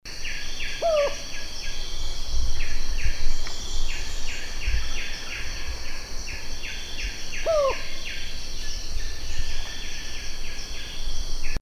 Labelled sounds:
Collared Scops Owl (Otus lettia)
- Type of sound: call
- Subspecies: lettia
- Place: Seima Biodiversity Conservation Area - trails behind HQ, Cambodia
- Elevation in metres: 140
- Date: 2012-03-20 05:50
- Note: Natural calls. First heard 50+m away and then gave these two calls close before flying by carrying prey. Just prior to dawn in heavily degraded forest dominated by bamboo